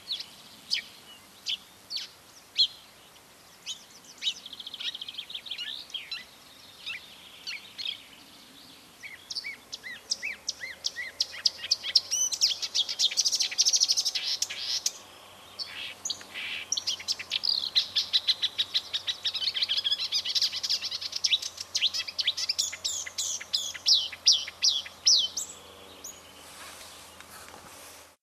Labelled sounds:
Marsh Warbler (Acrocephalus palustris)
- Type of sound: song